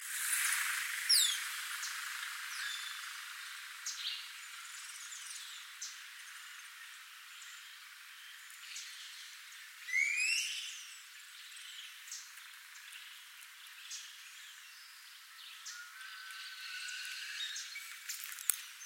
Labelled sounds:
Rose-throated Becard (Pachyramphus aglaiae)
- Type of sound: call
- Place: Guanacaste, Costa Rica
- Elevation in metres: 10
- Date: 2015-03-24 06:30